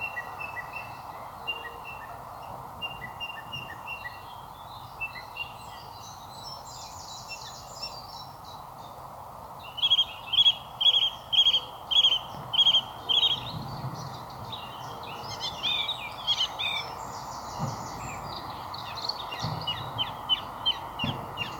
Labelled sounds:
Song Thrush (Turdus philomelos)
- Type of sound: song